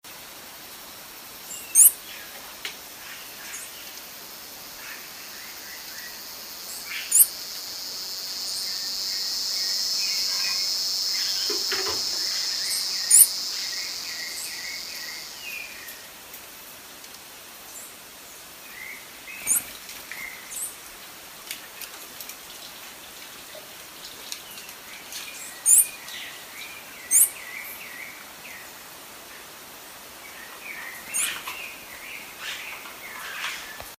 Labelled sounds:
Swallow Tanager (Tersina viridis)
- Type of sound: call
- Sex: female
- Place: Parque Provincial Cruce Caballero, San Pedro, Misiones, Argentina
- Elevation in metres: 650
- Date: 2016-12-14 13:00
- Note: About 10ft away in understory of Araucaria forest. Amplified and 96hz high pass filter with Audacity